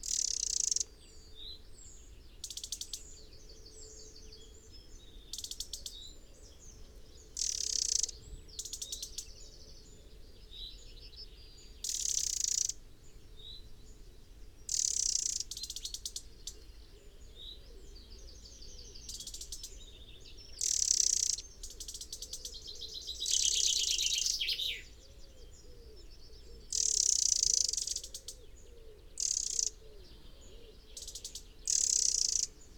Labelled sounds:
Eurasian Wren (Troglodytes troglodytes)
- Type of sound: call